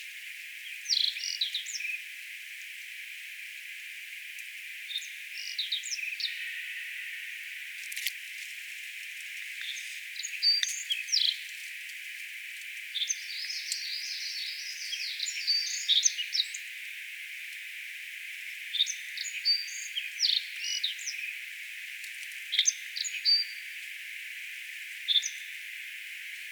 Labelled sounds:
Black-faced Bunting (Emberiza spodocephala)
- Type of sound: song
- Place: Rechka Mishiha village at Baikal Ringing Station, Tankhoy, Irkutsk, Russian Federation
- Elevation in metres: 461
- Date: 2018-05-27 09:51